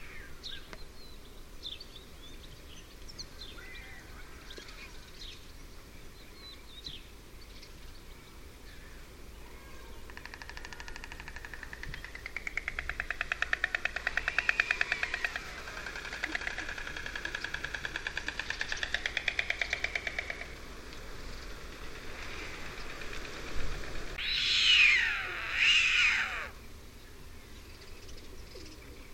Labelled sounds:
White Stork (Ciconia ciconia)
- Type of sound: begging call
- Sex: female, male
- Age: adult, nestling
- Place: La Janda (near El Palmar de Vejer), Cádiz, Andalusia, Spain
- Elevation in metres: 20
- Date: 1992-06-20 09:30
- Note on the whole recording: whistling of chicks in the nest and bill clapping of the pair